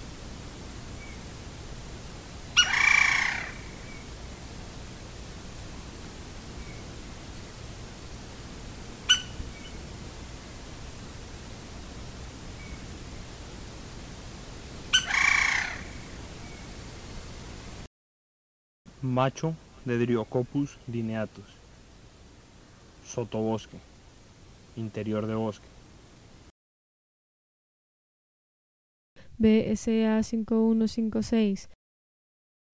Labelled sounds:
Lineated Woodpecker (Dryocopus lineatus)